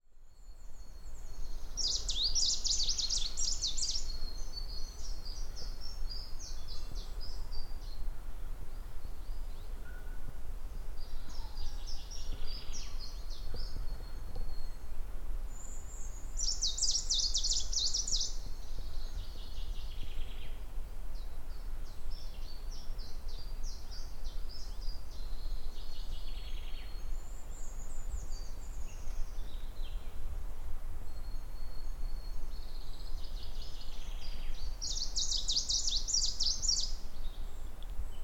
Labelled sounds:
Green Warbler (Phylloscopus nitidus)
- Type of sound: song
- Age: adult
- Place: Borjomi-Kharagauli NP - HQ area, Georgia
- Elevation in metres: 850
- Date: 2022-05-04 06:30
- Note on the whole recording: Singing bird in woodland just above trail; not seen. Also Chaffinch, Eurasian Treecreeper